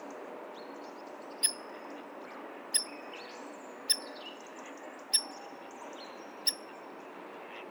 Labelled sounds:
Eurasian Coot (Fulica atra)
- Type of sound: call
- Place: Marais de Mousterlin, France
- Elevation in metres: 10
- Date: 2023-12-15 09:00
- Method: in the hand